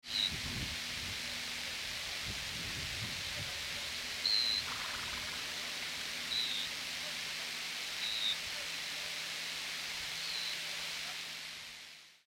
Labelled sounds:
Great Grey Shrike (Lanius excubitor)
- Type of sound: call
- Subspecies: excubitor
- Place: Caussols, Alpes-Maritimes, Provence-Alpes-Côte d'Azur, France
- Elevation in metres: 1100
- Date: 2014-10-28 13:31
- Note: In hunting, moves a lot, is harassed by a female of Rock kestrel repeatedly and becomes rather talkative later